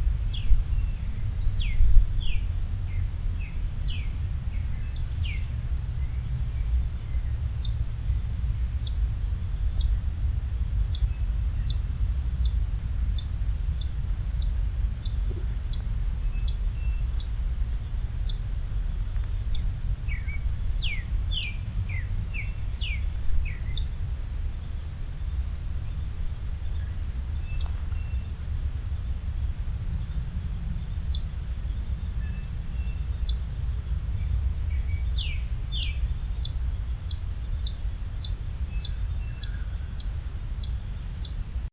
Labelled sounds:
Fork-tailed Flycatcher (Tyrannus savana)
- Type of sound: call